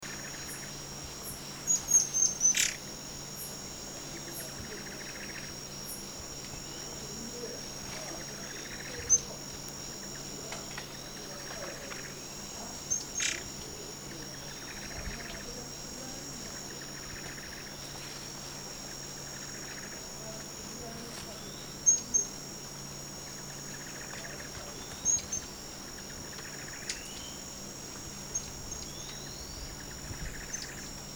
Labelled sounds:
Long-tailed Sibia (Heterophasia picaoides)
- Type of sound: call, song
- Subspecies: wrayi
- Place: Bukit Fraser, border of Pahang and Selangor, Malaysia
- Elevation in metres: 1300
- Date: 2009-11-26 09:00